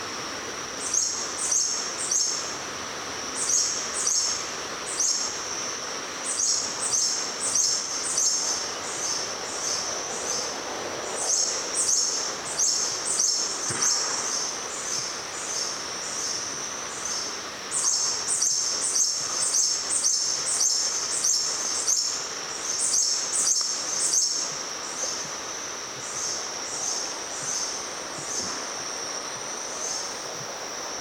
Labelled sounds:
Great-billed Hermit (Phaethornis malaris)
- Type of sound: song
- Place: Roura, Roche Tablon, French Guiana
- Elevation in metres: 60
- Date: 2022-11-01 11:00